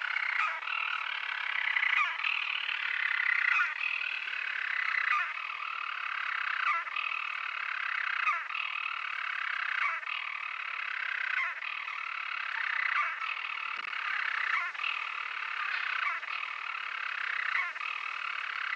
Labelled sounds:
European Storm Petrel (Hydrobates pelagicus)